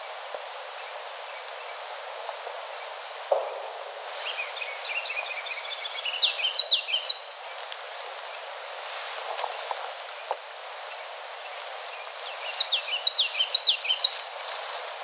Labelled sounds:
Ruby-crowned Kinglet (Corthylio calendula)
- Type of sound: song
- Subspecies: calendula
- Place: Wood Buffalo (near Fort McMurray), Division No. 16, Alberta, Canada
- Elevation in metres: 287
- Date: 2017-05-17 14:28
- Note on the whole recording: Recorded with iPad internal microphone. Filtered out sounds <500 Hz. Bird in mixed spruce/pine forest (spruce leading). Ending to song has a Common Yellowthroat vibe to it